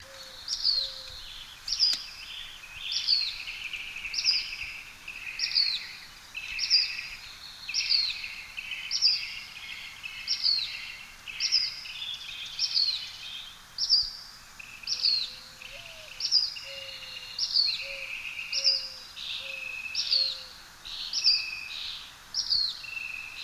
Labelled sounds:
Black Phoebe (Sayornis nigricans)
- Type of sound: song
- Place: San Diego area, CA, United States
- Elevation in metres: 0
- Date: 2007-02-22 06:25
- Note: ID certainty 100%. (Archiv. tape 501 side A track 169 seq. B)